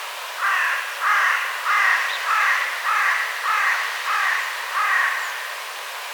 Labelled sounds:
Carrion Crow (Corvus corone)
- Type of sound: call
- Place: Baikal Ringing Station, Tankhoy, Irkutsk, Russian Federation
- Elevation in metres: 440
- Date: 2018-05-24 05:31